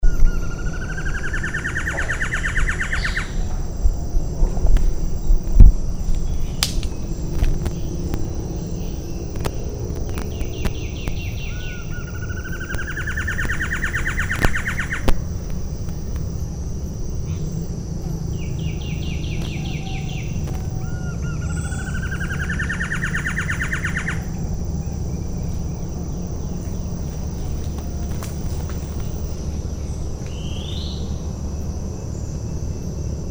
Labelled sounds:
Common Paradise Kingfisher (Tanysiptera galatea)
- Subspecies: nais
- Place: Ambon, Indonesia
- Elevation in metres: 60
- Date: 2019-07-01 08:00